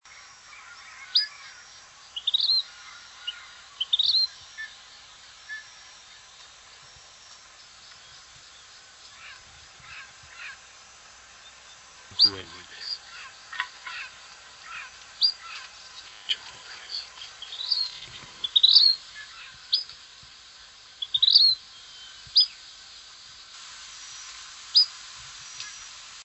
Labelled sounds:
Vermilion Flycatcher (Pyrocephalus obscurus)
- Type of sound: call, song
- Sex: female, male
- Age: juvenile
- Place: Hato La Hidra, Las Vegas, Cojedes 9.21, -68.32, Venezuela
- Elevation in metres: 110
- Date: 2004-02-14 18:30
- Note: Calls and evening songs of 3 flycatchers. One of the males was in immature plumage